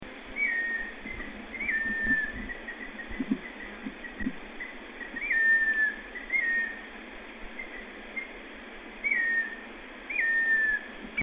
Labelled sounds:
Rufous-tailed Attila (Attila phoenicurus)
- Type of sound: call
- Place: São Miguel Arcanjo, São Paulo, Brazil
- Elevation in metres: 800
- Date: 2011-12-22 06:30
- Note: FNJV 30142